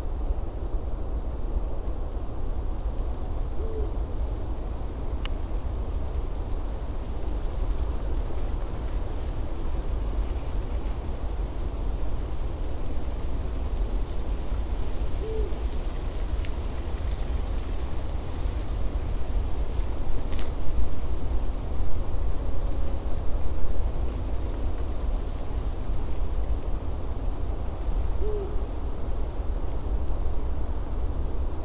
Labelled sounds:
Eurasian Eagle-Owl (Bubo bubo)
- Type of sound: call